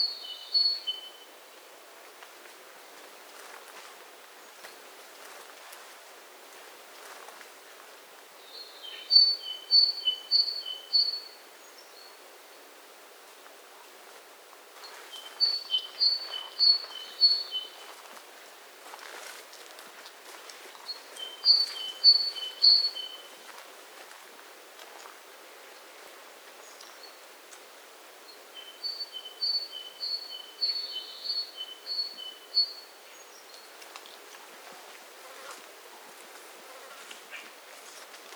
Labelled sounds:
Forest Wagtail (Dendronanthus indicus)
- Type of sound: song